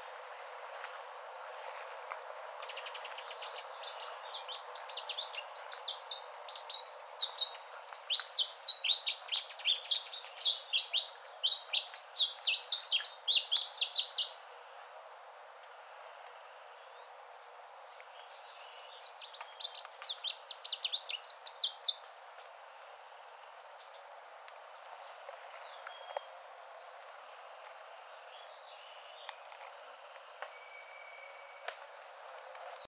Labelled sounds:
Buff-breasted Mountain Tanager (Dubusia taeniata)
- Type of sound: song